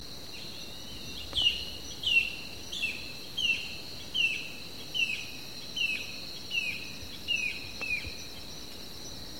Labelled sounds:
White-throated Woodcreeper (Xiphocolaptes albicollis)
- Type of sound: song
- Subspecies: bahiae
- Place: Poções, Bahia, Brazil
- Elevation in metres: 980
- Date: 2017-02-15 05:30